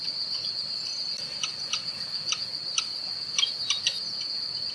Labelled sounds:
Curve-billed Reedhaunter (Limnornis curvirostris)
- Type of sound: call
- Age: adult
- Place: Mostardas, Mostardas, Rio Grande do Sul, Brazil
- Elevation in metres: 10
- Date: 2021-11-08 7:16